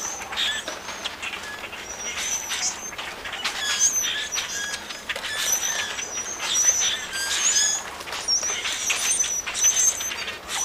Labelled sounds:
Common Grackle (Quiscalus quiscula)